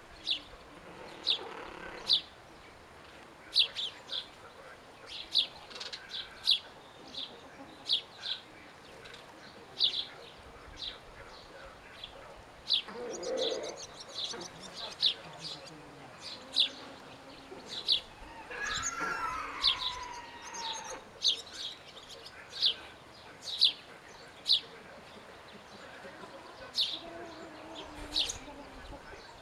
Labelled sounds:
Eurasian Tree Sparrow (Passer montanus)
- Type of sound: song